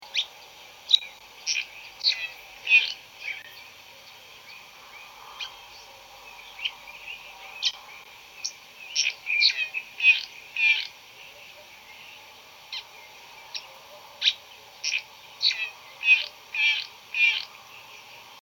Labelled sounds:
Lesser Striped Swallow (Cecropis abyssinica)
- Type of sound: call, song
- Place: Pilanesberg National Park, Bojanala, North West, South Africa
- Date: 2018-11-10 09:00